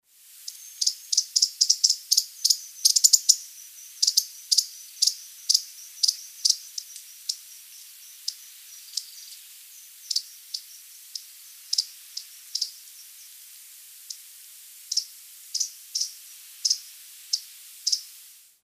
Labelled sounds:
Dark-bellied Cinclodes (Cinclodes patagonicus)
- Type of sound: song
- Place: PN Puyehue, X Region, Chile
- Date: 1999-11-11